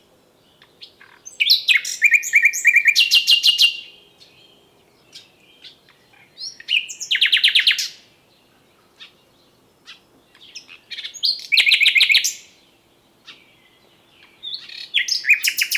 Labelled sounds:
Common Nightingale (Luscinia megarhynchos)
- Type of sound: song